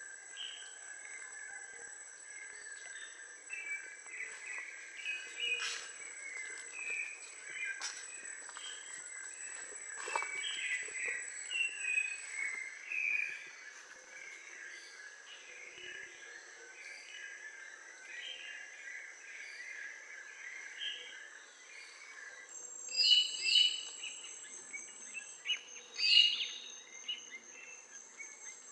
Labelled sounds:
Hauxwell's Thrush (Turdus hauxwelli)